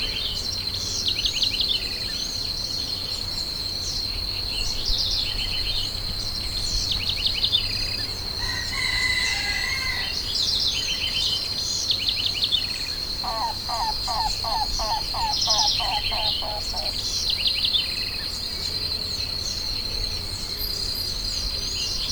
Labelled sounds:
Dark-billed Cuckoo (Coccyzus melacoryphus)
- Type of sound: call